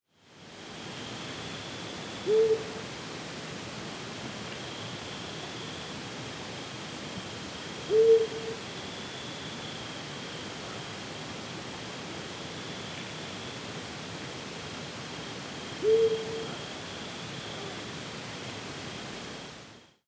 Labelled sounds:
Little Buttonquail (Turnix velox)
- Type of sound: song
- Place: Paroo Darling National Park, New South Wales, Australia
- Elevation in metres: 120
- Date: 2020-08-29 23:30